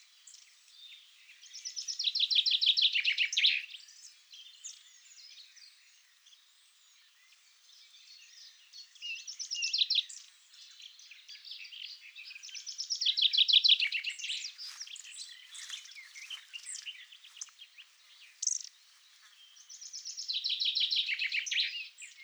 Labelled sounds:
Common Chaffinch (Fringilla coelebs)
- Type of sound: call, song
- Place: Arrondissement de Pontivy (near Ploërmel), Morbihan, Bretagne, France
- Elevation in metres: 70
- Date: 2022-05-03 14:07